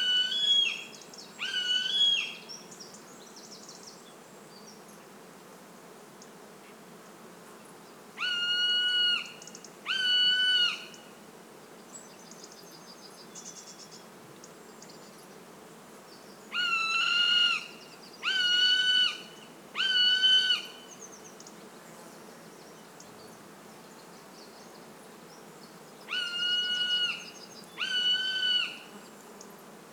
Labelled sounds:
Common Buzzard (Buteo buteo)
- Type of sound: begging call